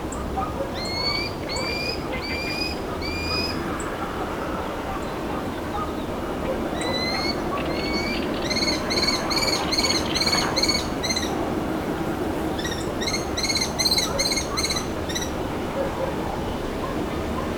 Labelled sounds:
Amur Falcon (Falco amurensis)